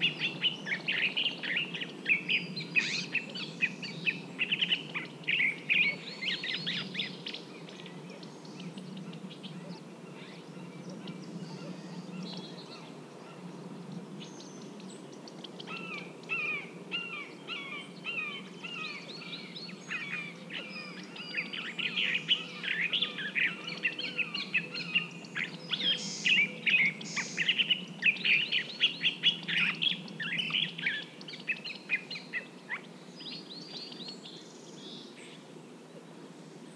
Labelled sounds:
California Thrasher (Toxostoma redivivum)
- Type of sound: song